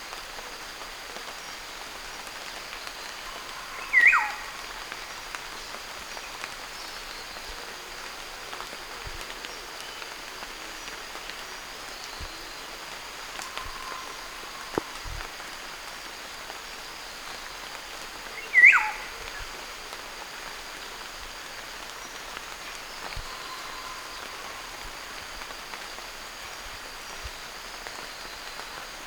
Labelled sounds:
Wetar Oriole (Oriolus finschi)
- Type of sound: song